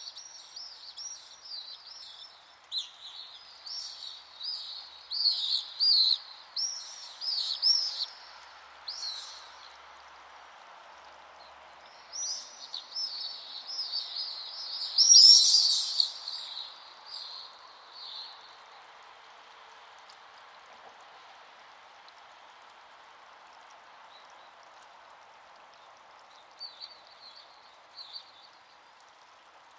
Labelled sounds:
Pallid Swift (Apus pallidus)